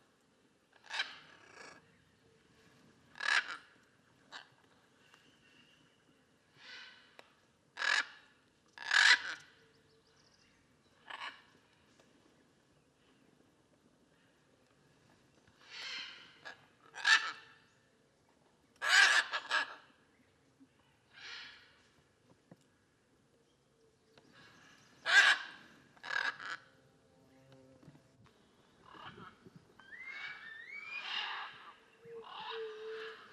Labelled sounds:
Military Macaw (Ara militaris)
- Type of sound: call